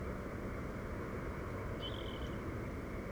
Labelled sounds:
Water Rail (Rallus aquaticus)
- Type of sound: nocturnal flight call
- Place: Saint-Junien, Haute-Vienne, Nouvelle-Aquitaine, France
- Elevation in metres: 220
- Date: 2022-04-14 22:34